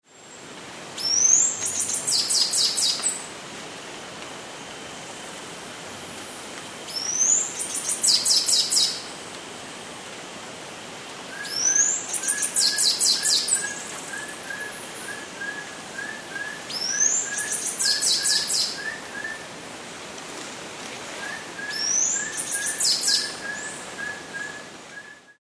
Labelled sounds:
Choco Brushfinch (Atlapetes crassus)
- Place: San José Del Palmar, Chocó, Colombia
- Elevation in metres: 1400
- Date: 2020-11-22 11:00